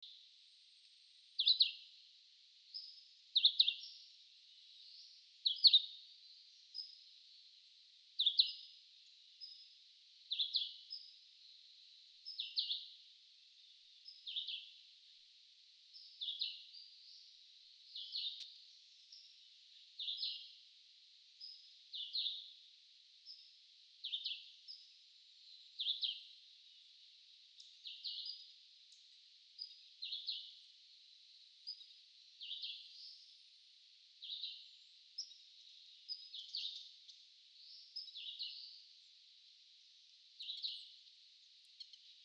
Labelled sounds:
Chivi Vireo (Vireo chivi)
- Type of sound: song
- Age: adult
- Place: Tijuca National Park, Rio de Janeiro, RJ, Brazil
- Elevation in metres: 600
- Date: 2019-10-12 08:19